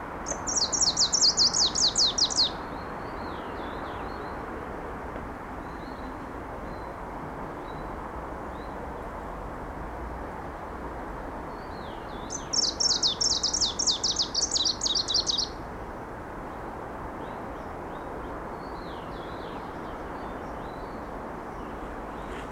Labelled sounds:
Greenish Warbler (Phylloscopus trochiloides)
- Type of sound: song